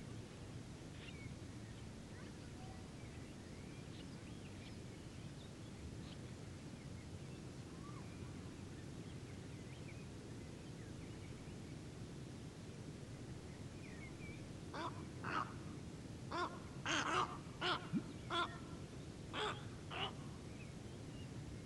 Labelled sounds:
Little Egret (Egretta garzetta)
- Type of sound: flight call